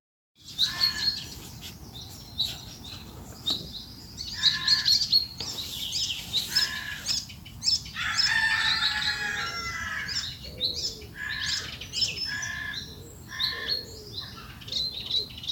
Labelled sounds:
Icterine Warbler (Hippolais icterina)
- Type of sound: song
- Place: Hagenbroek, Lier, Flanders, Belgium
- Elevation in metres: 10
- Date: 2019-05-10